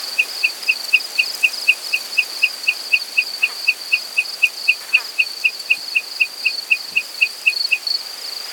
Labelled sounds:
Cricket Warbler (Spiloptila clamans)
- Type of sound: call
- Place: Oued Jenna, Western Sahara, Morocco
- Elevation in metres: 280
- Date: 2016-03-05 05:30